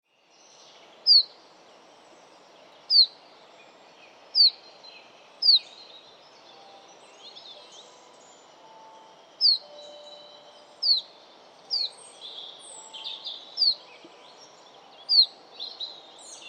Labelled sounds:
Iberian Chiffchaff (Phylloscopus ibericus)
- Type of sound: call
- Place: Sisalde, Ames, A Coruña, Galicia, Spain
- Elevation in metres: 30
- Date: 2022-03-07 18:30